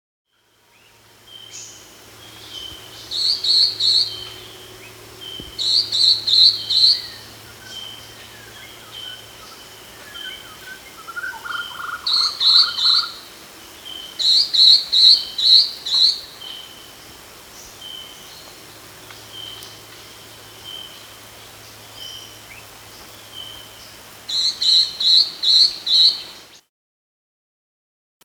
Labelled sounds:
Yellow-bellied Bulbul (Alophoixus phaeocephalus)
- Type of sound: call
- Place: Danum Valley, Sabah, Borneo, Malaysia
- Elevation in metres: 280